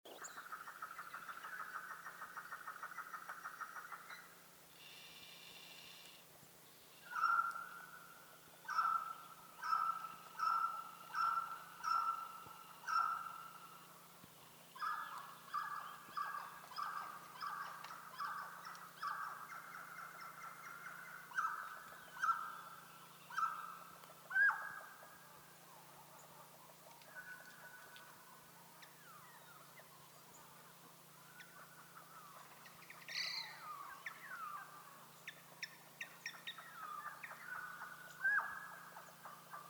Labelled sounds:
Mountain Quail (Oreortyx pictus)
- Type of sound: call, song
- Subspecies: confinis
- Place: La Corona Arriba, Sierra San Pedro Martir, Baja California, Mexico
- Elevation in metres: 2500
- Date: 2006-05-10
- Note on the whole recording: excited interactions of multiple birds